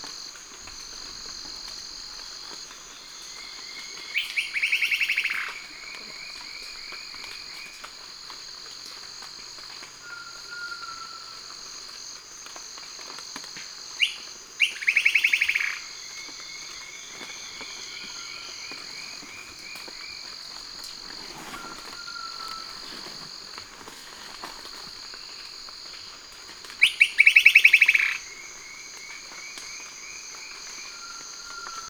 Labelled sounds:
Brown-rumped Foliage-gleaner (Automolus melanopezus)
- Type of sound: song